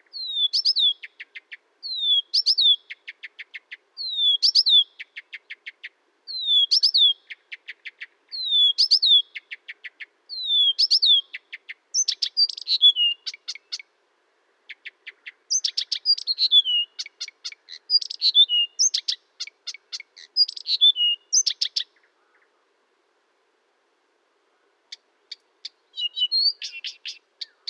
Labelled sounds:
Blyth's Reed Warbler (Acrocephalus dumetorum)
- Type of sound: song